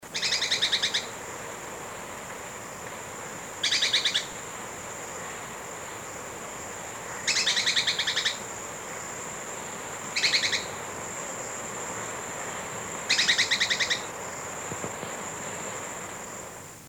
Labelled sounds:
Zeledon's Antbird (Percnostola zeledoni)
- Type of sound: alarm call
- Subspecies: berlepschi
- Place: Esmeraldas: El Placer, Ecuador
- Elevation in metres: 670
- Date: 1984-07-09